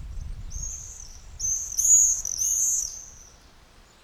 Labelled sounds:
Common Swift (Apus apus)
- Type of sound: flight call
- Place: Pontorson, Manche, Normandie, France
- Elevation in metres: 20
- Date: 2020-05-01 13:30